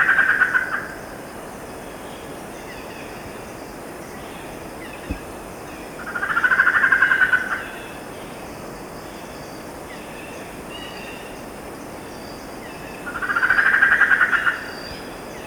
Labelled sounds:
Germain's Peacock-Pheasant (Polyplectron germaini)
- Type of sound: call